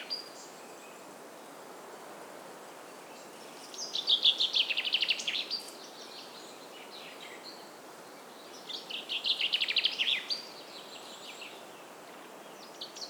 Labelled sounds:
Common Chaffinch (Fringilla coelebs)
- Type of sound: song